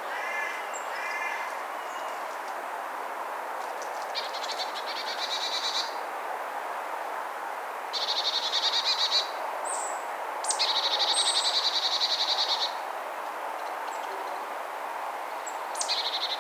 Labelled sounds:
Marsh Tit (Poecile palustris)
- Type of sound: call